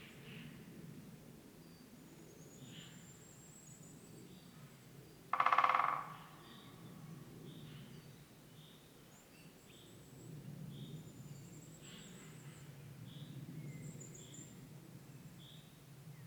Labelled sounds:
Great Spotted Woodpecker (Dendrocopos major)
- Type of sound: drumming